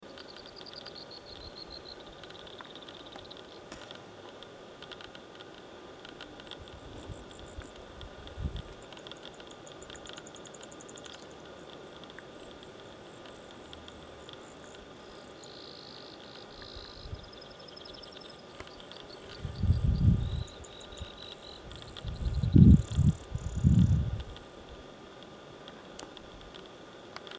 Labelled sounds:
Brewer's Sparrow (Spizella breweri)
- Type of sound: song
- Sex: male
- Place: Little Cottonwood Canyon- Cardiff Pass, United States
- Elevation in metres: 2800
- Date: 2013-06-29 17:30
- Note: Song from one of the birds that hang out in this high altitude area. Not sure if they are Timberline or not